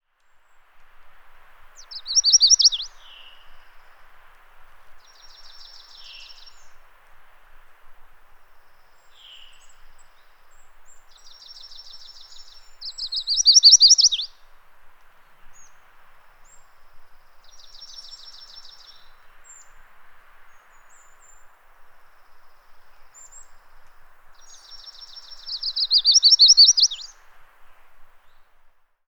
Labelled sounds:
Chestnut-sided Warbler (Setophaga pensylvanica)
- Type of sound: song
- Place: Spruce-Fir Nature Trail, Great Smoky Mountains NP, North Carolina, United States
- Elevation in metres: 1740
- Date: 2008-05-23 17:51